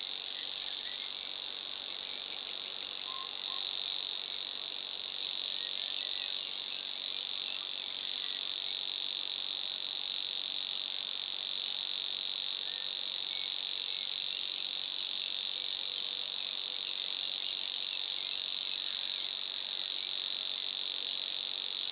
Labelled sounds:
Savi's Warbler (Locustella luscinioides)